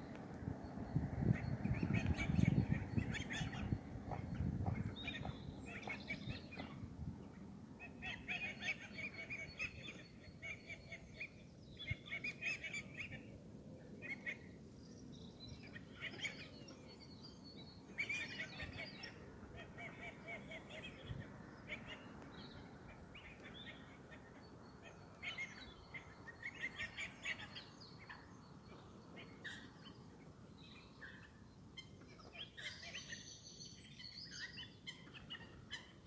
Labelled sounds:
Common Pochard (Aythya ferina)